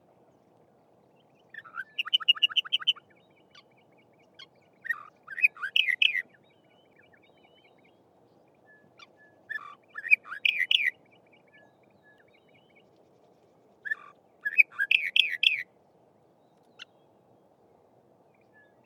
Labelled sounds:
Lesser Swamp Warbler (Acrocephalus gracilirostris)
- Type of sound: song